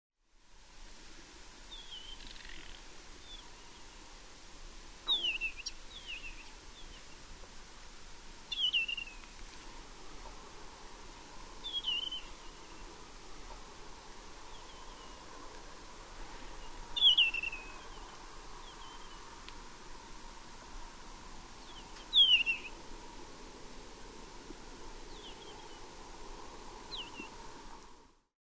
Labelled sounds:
Desert Wheatear (Oenanthe deserti)
- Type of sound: song
- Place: Sharyn canyon area, Kazakhstan
- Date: 2023-05-19 07:00